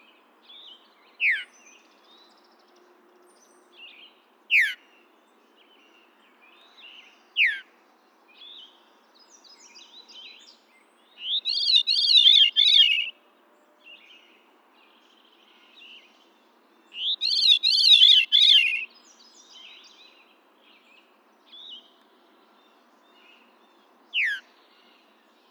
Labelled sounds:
Veery (Catharus fuscescens)